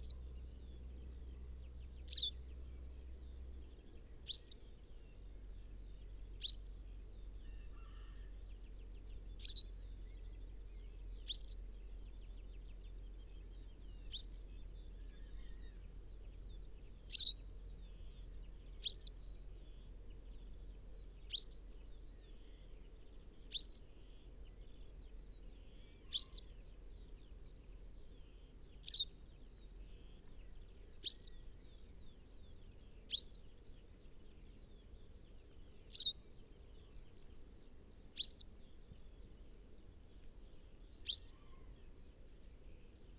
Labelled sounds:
Western Yellow Wagtail (Motacilla flava)